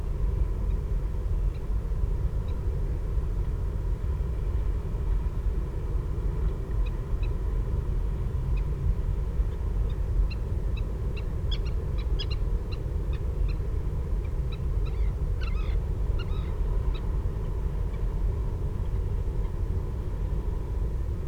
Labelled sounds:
Common Tern (Sterna hirundo)
- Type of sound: nocturnal flight call
- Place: Devesa de L'Albufera, Valencia, Spain
- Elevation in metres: 0
- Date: 2022-05-01 06:00